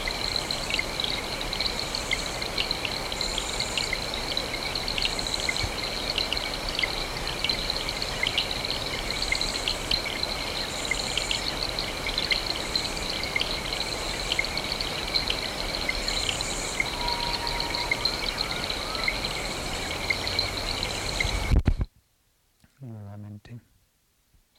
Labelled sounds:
Rufous-bellied Nighthawk (Lurocalis rufiventris)
- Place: Quebrada San José, Colombia
- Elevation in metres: 2600
- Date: 1998-07-16